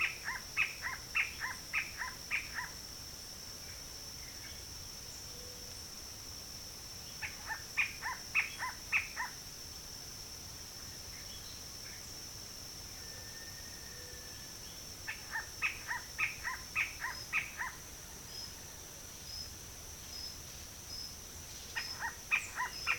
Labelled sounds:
Jet Antbird (Cercomacra nigricans)